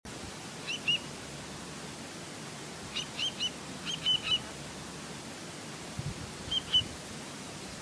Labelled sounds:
Little Curlew (Numenius minutus)
- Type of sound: flight call
- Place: Broome Bird Observatory, Western Australia, Australia
- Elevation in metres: 20
- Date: 2015-03-26 08:30
- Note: Little Curlew calls when flushed from damp grassland on Roebuck Plains